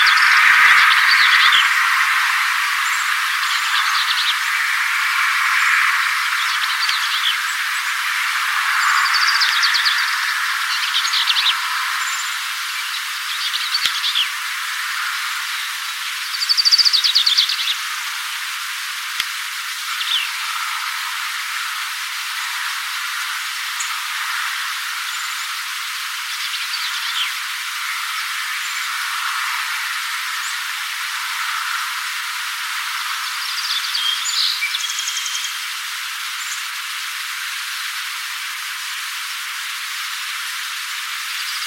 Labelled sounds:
Bell's Vireo (Vireo bellii)
- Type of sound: song
- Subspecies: pusillus
- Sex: male
- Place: Border Field State Park, Tijuana River Valley, San Diego County, California, United States
- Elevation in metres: 10
- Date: 2015-03-11 10:30